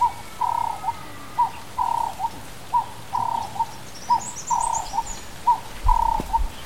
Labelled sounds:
Ring-necked Dove (Streptopelia capicola)
- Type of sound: song
- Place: Moroni, Moroni, Ngazidja, Comoros
- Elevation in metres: 20
- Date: 2011-01-02 14:00